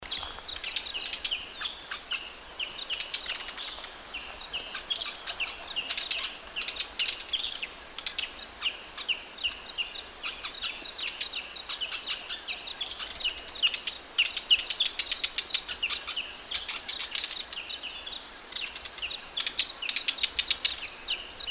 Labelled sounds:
Malagasy Brush Warbler (Nesillas typica)
- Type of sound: call
- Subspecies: typica
- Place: Andasibe, Perinet, Toamasina, Madagascar
- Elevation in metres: 950
- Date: 2013-11-04 09:00